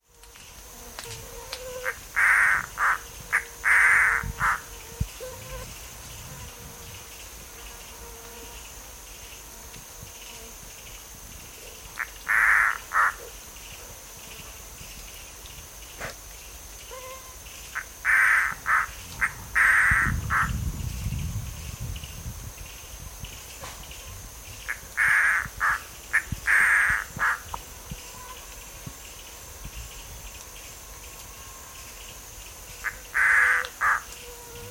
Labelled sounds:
Mato Grosso Antbird (Cercomacra melanaria)
- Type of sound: song
- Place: Fazenda Santa Tereza, Rio Pixaim, Mato Grosso, Brazil
- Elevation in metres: 110
- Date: 2012-03-27 12:30